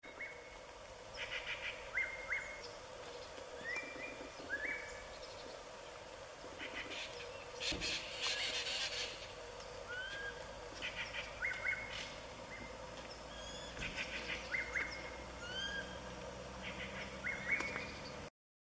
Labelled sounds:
Greater Racket-tailed Drongo (Dicrurus paradiseus)
- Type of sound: call
- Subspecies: rangoonensis
- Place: Melghat Tiger Reserve (near Chaurakund), Amravati, Maharashtra, India
- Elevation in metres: 420
- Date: 2015-02-28 15:35